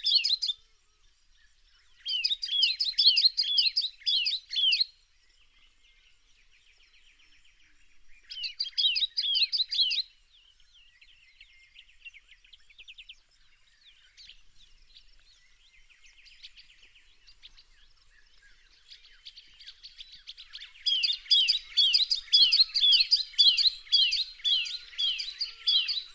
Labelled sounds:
Red-winged Grey Warbler (Drymocichla incana)
- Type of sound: song